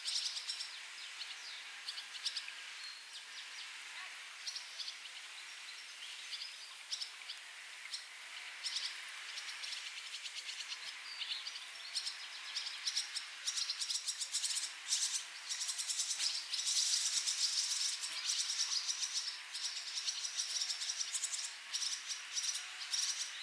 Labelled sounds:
Barn Swallow (Hirundo rustica)